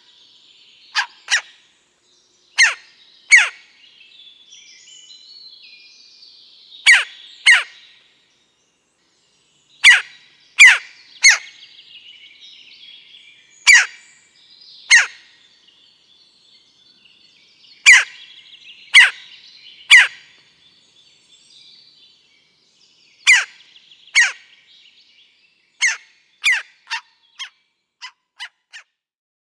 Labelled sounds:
European Green Woodpecker (Picus viridis)
- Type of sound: begging call